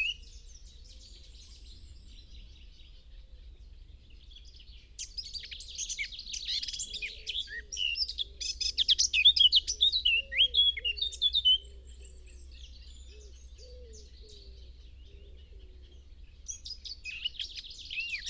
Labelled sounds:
Eurasian Blackcap (Sylvia atricapilla)
- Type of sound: song